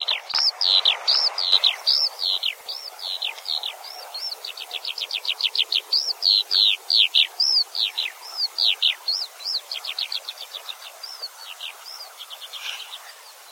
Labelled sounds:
Oriental Skylark (Alauda gulgula)
- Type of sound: song
- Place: Qinghai; in the hills near Yushu, China
- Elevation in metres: 4200
- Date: 2005-06-16
- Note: Previously published on AVoCet as AV4142. Certainty: 100%. ID determined by: seen. GPS: Threatened Birds of Asia. Habitat: in a grassy area with a few shrubs. noise reduction